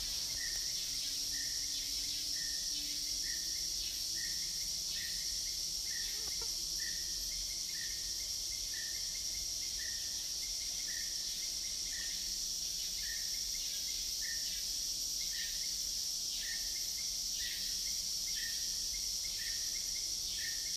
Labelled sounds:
Blue-eared Barbet (Psilopogon duvaucelii)
- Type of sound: call
- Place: Taman Negara National Park, Pahang, Malaysia
- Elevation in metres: 110
- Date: 2016-08-05 16:27